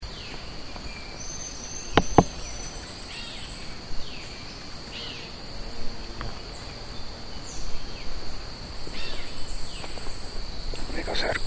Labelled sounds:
Buff-banded Tyrannulet (Mecocerculus hellmayri)
- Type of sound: song
- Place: A 2 km al W de El Monolito, límite del PN Calilegua, Jujuy, Argentina
- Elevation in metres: 1900
- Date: 2013-01-29 10:30